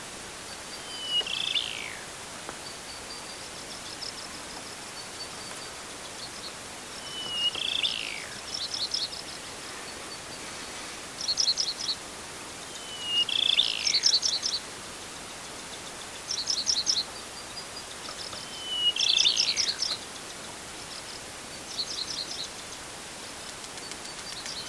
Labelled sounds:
African Rock Pipit (Anthus crenatus)
- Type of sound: call
- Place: Somerset East, Western District, Eastern Cape, South Africa
- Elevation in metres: 950
- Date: 2017-02-01 09:00